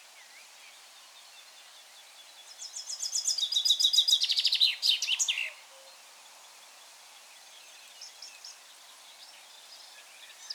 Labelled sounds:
Common Chaffinch (Fringilla coelebs)
- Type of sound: song